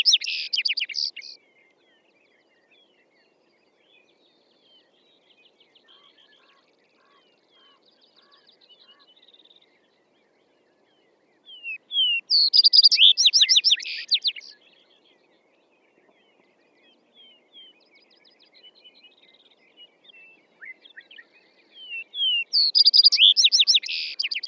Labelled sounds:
Vesper Sparrow (Pooecetes gramineus)
- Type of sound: song